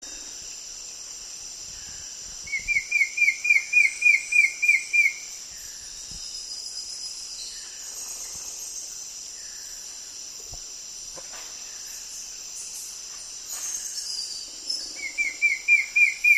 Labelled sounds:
Black-headed Antbird (Percnostola rufifrons)
- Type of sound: song
- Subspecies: minor
- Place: San Rafael, El Encanto, Amazonas, Colombia
- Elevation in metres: 140
- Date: 2017-02-09 09:00